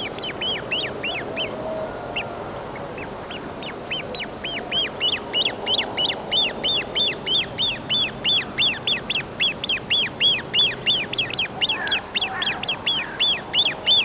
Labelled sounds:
Great Crested Grebe (Podiceps cristatus)
- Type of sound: call